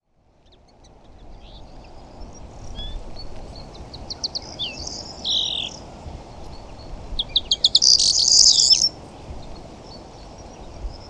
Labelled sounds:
Corn Bunting (Emberiza calandra)
- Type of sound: song
- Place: Corigliano Calabro, Province of Cosenza, Calabria, Italy
- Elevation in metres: 0
- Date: 2022-03-18 08:35